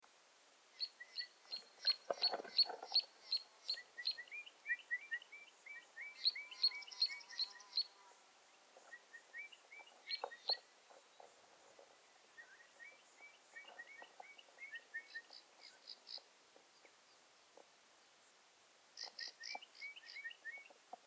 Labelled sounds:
Karoo Prinia (Prinia maculosa)
- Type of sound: song
- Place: Karoopoort, R355, Western Cape, South Africa
- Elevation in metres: 750
- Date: 2018-12-15 07:24